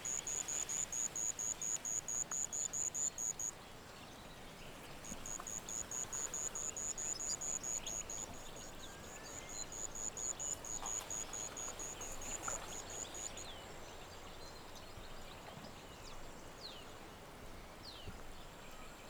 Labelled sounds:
Reed Cricket (Natula averni)
- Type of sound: calling song